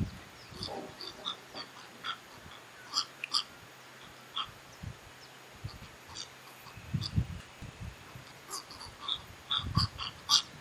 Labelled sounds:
Whistling Heron (Syrigma sibilatrix)